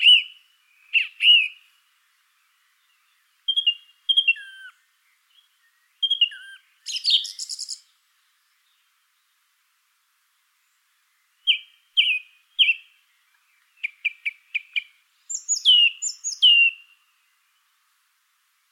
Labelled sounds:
Song Thrush (Turdus philomelos)
- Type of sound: song